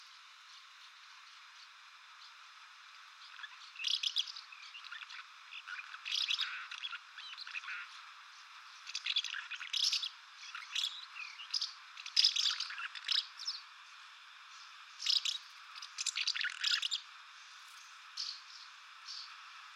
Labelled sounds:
Common House Martin (Delichon urbicum)
- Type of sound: song
- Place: Bardu, Troms, Norway
- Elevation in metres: 80
- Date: 2006-06-17 08:30